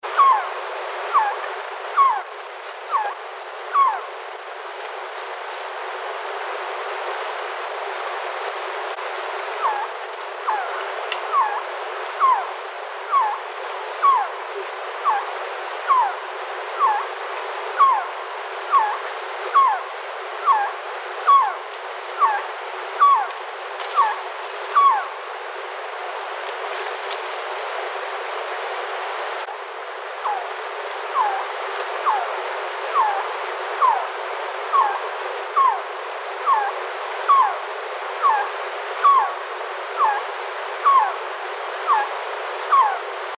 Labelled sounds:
Resplendent Quetzal (Pharomachrus mocinno)
- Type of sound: call
- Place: La Paz, San Ramón, Provincia de Alajuela, Costa Rica
- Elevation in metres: 1000
- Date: 2019-08-02 12:00